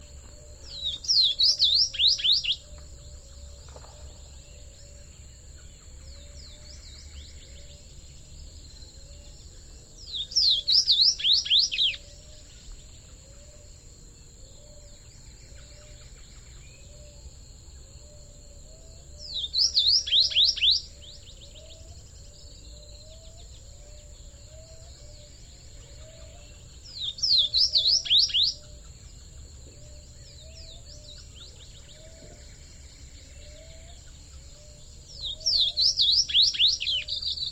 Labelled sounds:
Cinnamon-rumped Seedeater (Sporophila torqueola)
- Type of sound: song
- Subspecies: torqueola
- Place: Presa de los carros, Chietla, Puebla, Mexico
- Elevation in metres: 1100
- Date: 2016-07-14 08:00